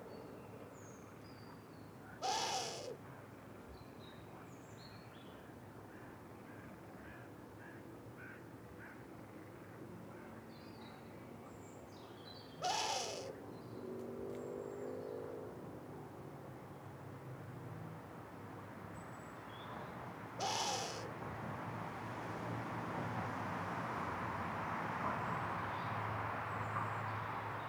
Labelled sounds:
Long-eared Owl (Asio otus)
- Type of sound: call